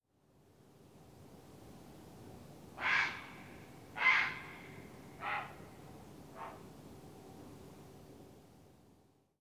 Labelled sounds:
Grey Heron (Ardea cinerea)
- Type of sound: flight call
- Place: Arnhem, Arnhem, Gelderland, Netherlands
- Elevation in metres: 10
- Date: 2016-11-23 05:38